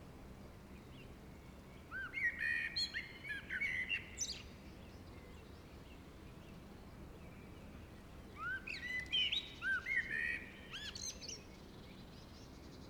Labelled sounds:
Common Blackbird (Turdus merula)
- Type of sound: song